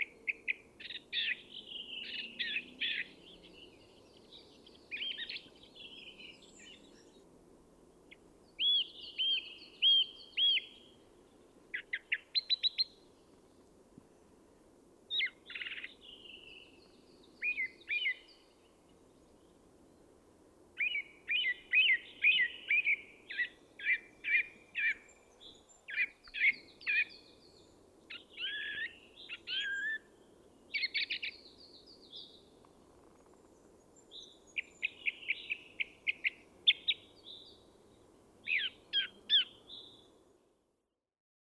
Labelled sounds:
Song Thrush (Turdus philomelos)
- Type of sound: song